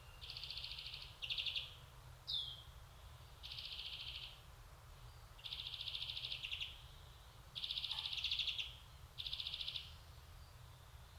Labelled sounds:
European Greenfinch (Chloris chloris)
- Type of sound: song